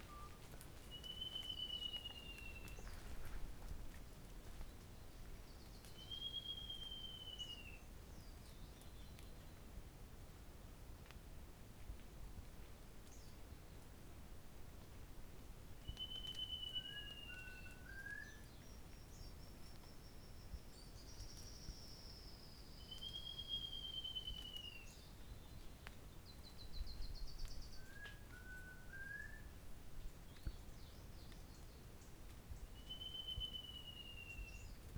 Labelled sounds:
Slaty-crowned Antpitta (Grallaricula nana)
- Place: Bello, Antioquia, Colombia
- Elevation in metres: 3100
- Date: 2024-02-07 10:30